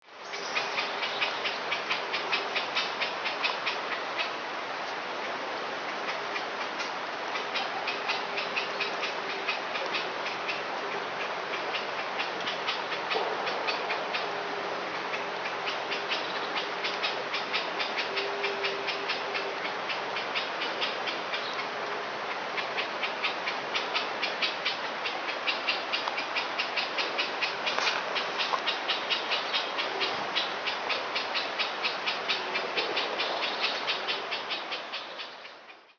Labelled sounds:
Garden Warbler (Sylvia borin)
- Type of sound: alarm call
- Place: Ruotila, Kouvola, Kymenlaakso, Finland
- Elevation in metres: 40
- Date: 2014-08-01 06:42